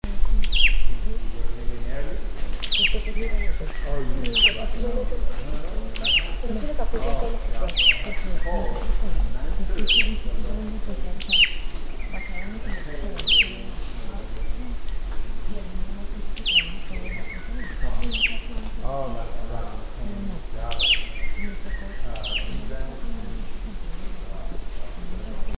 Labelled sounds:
Black-billed Peppershrike (Cyclarhis nigrirostris)
- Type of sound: call, song
- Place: PNR Serranía del Peligro, Arcabuco, Colombia
- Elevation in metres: 2700
- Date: 2018-07-11 10:20